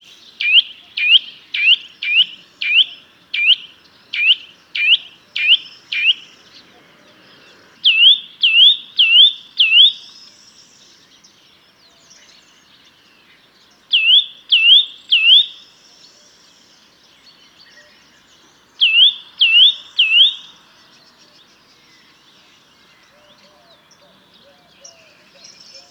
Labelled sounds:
Eurasian Nuthatch (Sitta europaea)
- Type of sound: song
- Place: PN de Monfrague, Extremadura, Spain
- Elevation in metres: 280
- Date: 2013-04-03 11:30